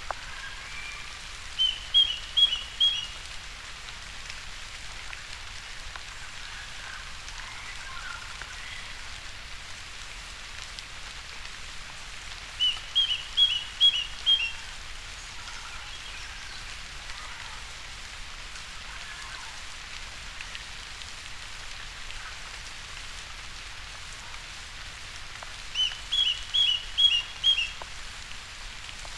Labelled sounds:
Willis's Antbird (Cercomacroides laeta)